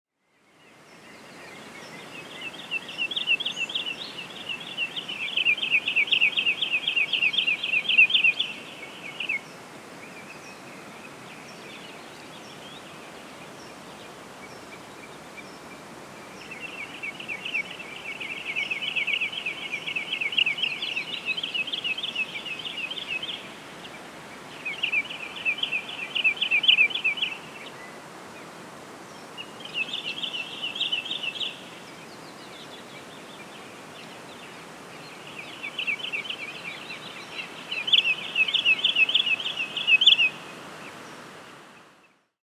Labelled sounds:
Wood Sandpiper (Tringa glareola)
- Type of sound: song
- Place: Storsjödeltat, Ljungdalen Jämtland, Sweden
- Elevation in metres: 550
- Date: 2022-06-02 08:00